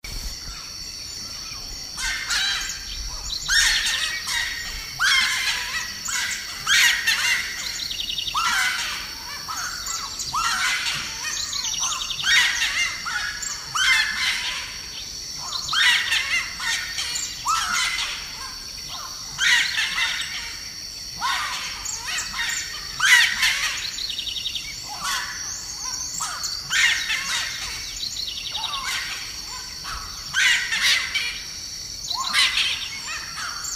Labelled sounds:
Giant Wood Rail (Aramides ypecaha)
- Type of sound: alarm call, call
- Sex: female, male
- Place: Parque Nacional Chaco, Chaco, Argentina
- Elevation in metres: 80
- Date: 2016-11-08 07:30
- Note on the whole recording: Pair calling back and forth, I think due to my presence because they had 2 dependent juveniles nearby. Birds about 30m away in a flat grassy area bordering Chaco gallery forest. Amplified with Audacity